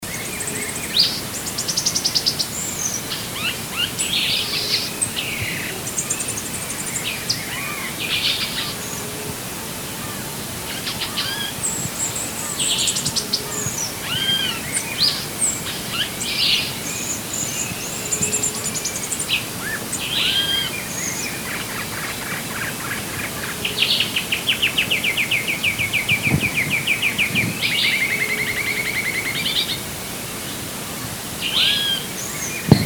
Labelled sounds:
Violaceous Euphonia (Euphonia violacea)
- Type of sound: imitation, song
- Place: Piedade, São Paulo state, Brazil
- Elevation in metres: 781
- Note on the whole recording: mimicry of several species!!